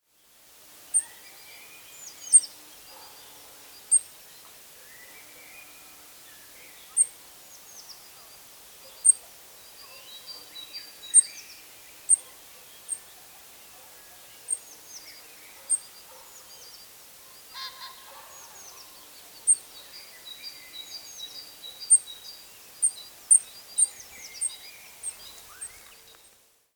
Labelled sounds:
European Robin (Erithacus rubecula)
- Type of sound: call
- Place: Tychy, Tychy, śląskie, Poland
- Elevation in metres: 260
- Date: 2019-04-16 19:12
- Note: Edge of the forest, high pass filter 7000 Hz, ZOOM H1n